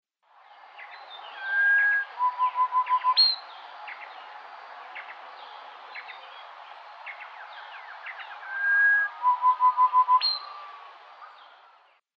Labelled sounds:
Niceforo's Wren (Thryophilus nicefori)
- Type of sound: song
- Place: Barrio El Poblado (alrededores de San Gil), Vereda Buenos Aires, municipio San Gil, Santander, Colombia
- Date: 2000-03-07
- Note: Response to play back